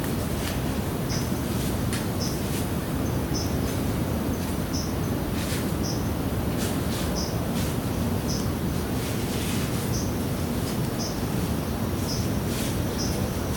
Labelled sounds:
Arctic Warbler (Phylloscopus borealis)
- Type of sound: call
- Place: Gushan District (near Kaohsiung City), Kaohsiung City, Taiwan
- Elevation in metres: 140
- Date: 2018-02-18 09:55